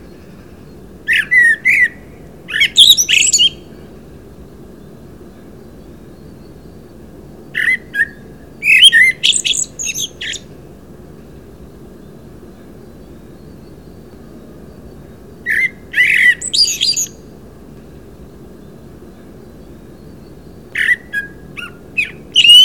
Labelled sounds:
Common Blackbird (Turdus merula)
- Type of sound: song